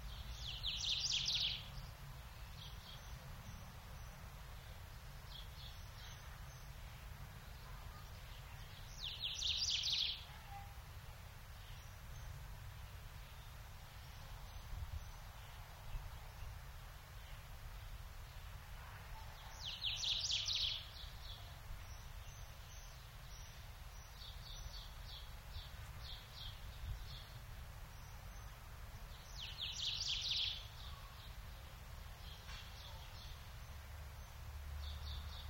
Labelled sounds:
House Bunting (Emberiza sahari)
- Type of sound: song